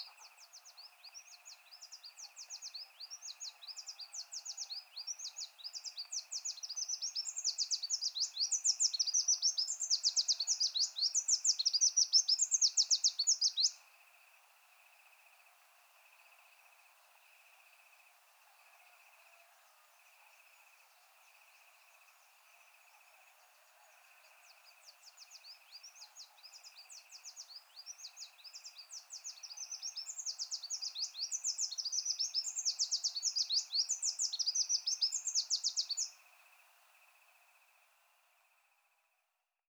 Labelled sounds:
Spectacled Whitestart (Myioborus melanocephalus)
- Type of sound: song
- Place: Cresta San Lorenzo, Amazonas, Peru
- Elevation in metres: 3100
- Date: 2023-03-08 06:30